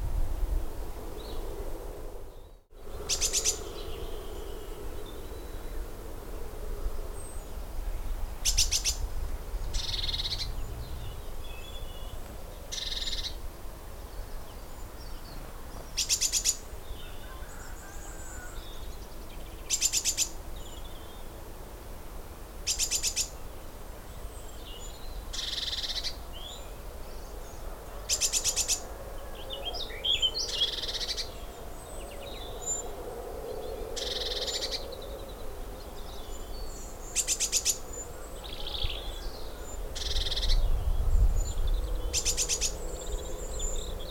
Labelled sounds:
Great Tit (Parus major)
- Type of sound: call